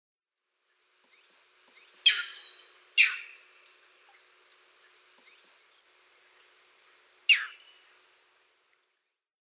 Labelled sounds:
Striated Heron (Butorides striata)
- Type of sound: call
- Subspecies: striata
- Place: Sucumbíos: 'Sacha Lodge', n bank Río Napo, Ecuador
- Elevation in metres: 220